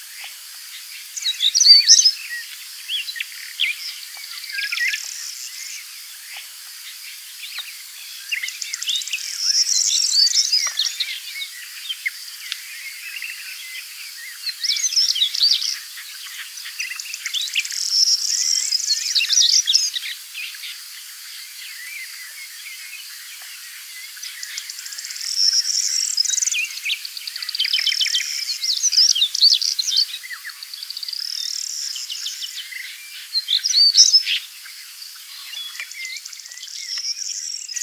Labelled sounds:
European Stonechat (Saxicola rubicola)
- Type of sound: song
- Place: Montaud, Hérault, Occitanie, France
- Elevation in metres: 120
- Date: 2017-05-27 19:00